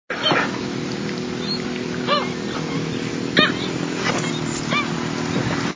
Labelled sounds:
Pied Stilt (Himantopus leucocephalus)
- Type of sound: flight call
- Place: Peninsular Malaysia (Sg Balang), Johor, Malaysia
- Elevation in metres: 0
- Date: 2020-08-01 09:35